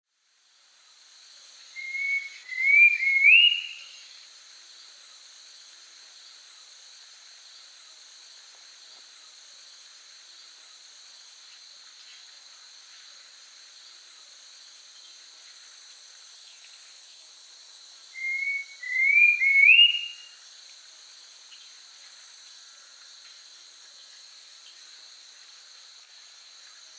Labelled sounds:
Fraser's Rufous Thrush (Stizorhina fraseri)
- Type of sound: song
- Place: Kirimia, Semuliki National Park, Bundibugyo, Western Region, Uganda
- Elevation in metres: 700
- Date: 2015-03-07 08:29